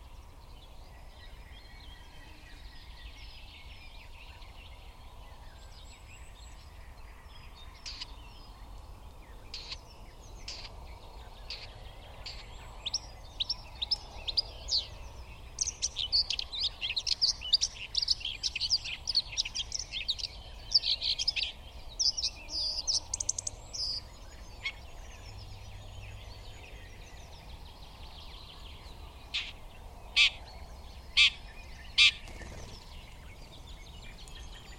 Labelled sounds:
Red-backed Shrike (Lanius collurio)